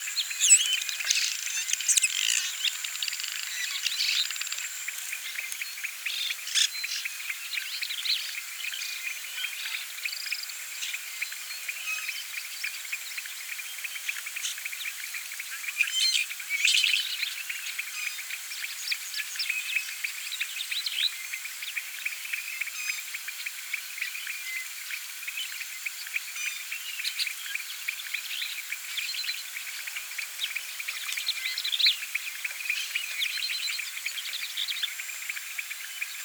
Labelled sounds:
American Cliff Swallow (Petrochelidon pyrrhonota)
- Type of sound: call
- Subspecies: melanogaster
- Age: adult
- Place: Privanzas Los Mochis Ahome, Sinaloa, Mexico
- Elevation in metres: 10
- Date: 2020-06-07 08:00